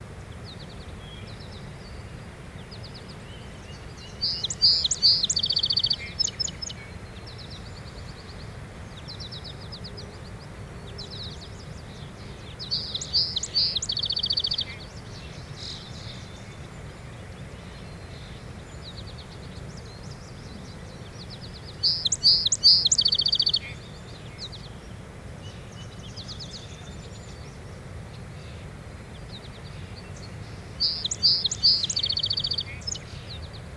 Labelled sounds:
Song Sparrow (Melospiza melodia)
- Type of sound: song
- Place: Ottawa, Ottawa Division, Ontario, Canada
- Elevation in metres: 80
- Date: 2016-07-16 07:00
- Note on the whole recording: Recorded using a homemade parabolic microphone